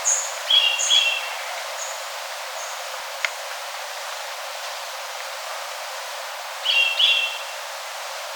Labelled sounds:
Orange-bellied Euphonia (Euphonia xanthogaster)
- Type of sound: call
- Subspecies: brevirostris
- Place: Cabañas San Isidro, Cosanga, Quijos, Napo, Ecuador
- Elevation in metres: 2100
- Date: 2002-11-19 00:00